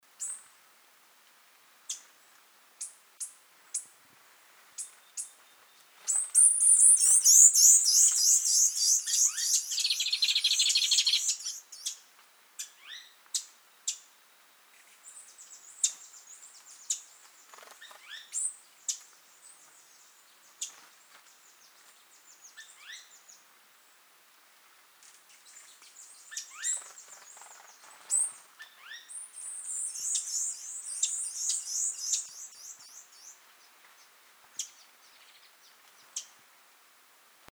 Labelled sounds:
Black-fronted Brushfinch (Atlapetes nigrifrons)
- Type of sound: call
- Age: adult
- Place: Vereda San Antonio, Cesar, Colombia
- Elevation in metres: 2200
- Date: 2022-11-12 06:33